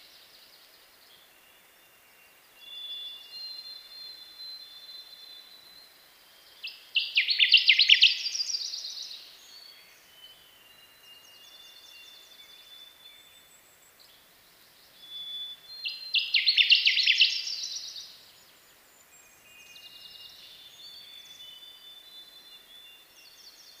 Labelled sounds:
Connecticut Warbler (Oporornis agilis)
- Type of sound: song